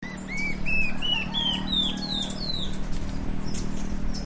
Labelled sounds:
Olivaceous Woodcreeper (Sittasomus griseicapillus)
- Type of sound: song
- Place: Quebrada Mishquiyacu, Moyobamba, San Martin, Peru
- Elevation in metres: 1100
- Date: 2011-05-20 09:26
- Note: very brief cut recorded from the hummingbird feeder garden at the new lodge